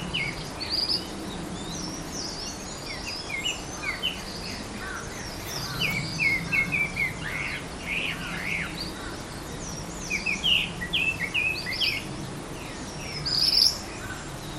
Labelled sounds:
Japanese Thrush (Turdus cardis)
- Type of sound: song